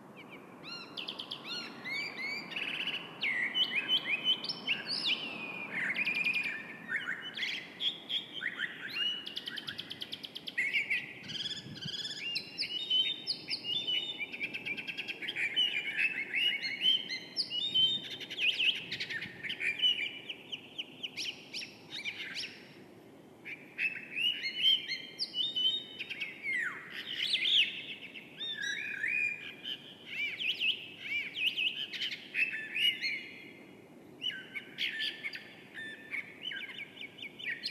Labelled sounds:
Chinese Blackbird (Turdus mandarinus)